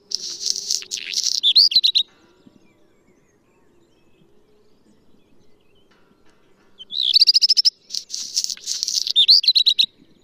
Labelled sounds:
Black Redstart (Phoenicurus ochruros)
- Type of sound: song